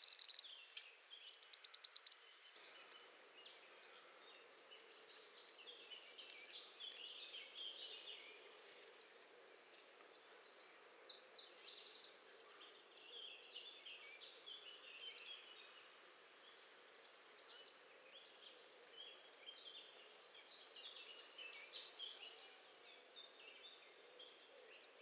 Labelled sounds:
Common Grasshopper Warbler (Locustella naevia)